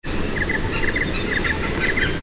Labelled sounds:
Blåøreskjeggfugl (Megalaima australis)
- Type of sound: song
- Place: Paya Wa northeast transect, Alaungdaw Kathapa National Park, Myanmar
- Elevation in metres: 410
- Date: 2006-09-09 07:23